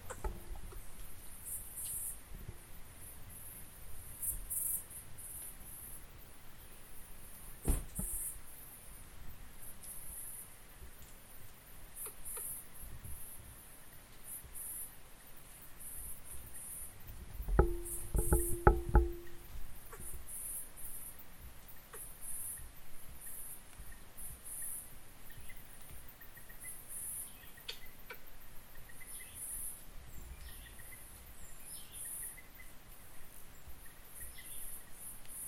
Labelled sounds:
Andean Motmot (Momotus aequatorialis)